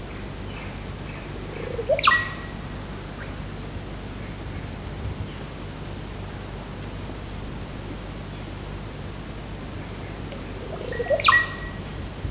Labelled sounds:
Russet-backed Oropendola (Psarocolius angustifrons)
- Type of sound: song
- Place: Cocha Cashu Biological Station, Manu National Park, Peru
- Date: 2001-08-24